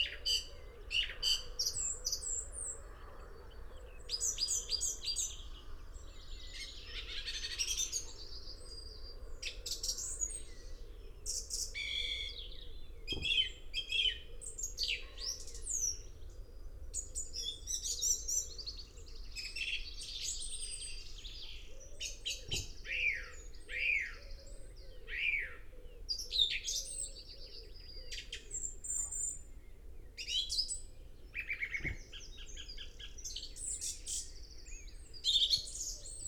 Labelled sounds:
Song Thrush (Turdus philomelos)
- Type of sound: song